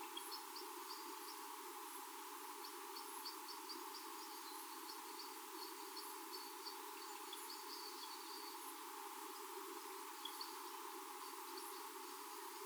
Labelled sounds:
Common Blackbird (Turdus merula)